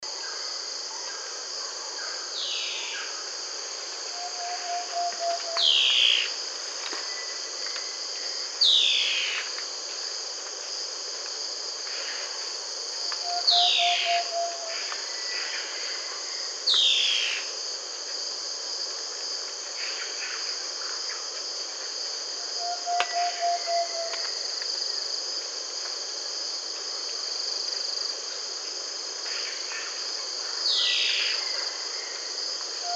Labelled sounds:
Black-spotted Bare-eye (Phlegopsis nigromaculata)
- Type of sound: call
- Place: Amazonia Lodge, Manu, Madre de Dios, Peru
- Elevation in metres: 500
- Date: 2018-05-29 08:07